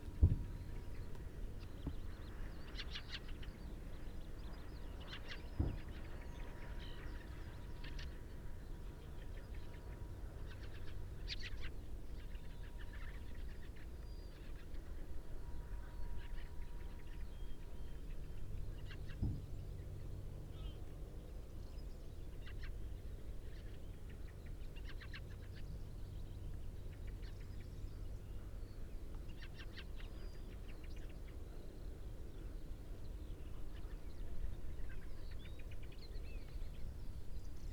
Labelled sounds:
Fieldfare (Turdus pilaris)
- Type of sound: call, flight call
- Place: Ryedale District (near Helperthorpe), North Yorkshire, England, United Kingdom
- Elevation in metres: 80
- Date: 2021-02-25 08:32